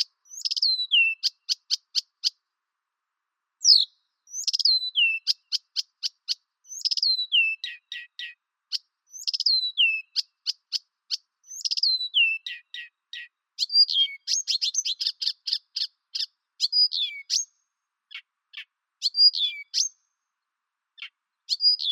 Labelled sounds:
Blyth's Reed Warbler (Acrocephalus dumetorum)
- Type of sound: song